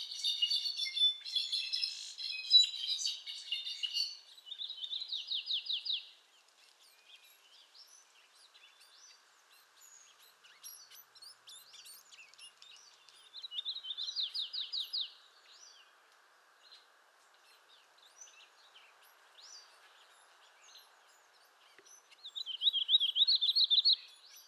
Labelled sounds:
Brown-backed Solitaire (Myadestes occidentalis)
- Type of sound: song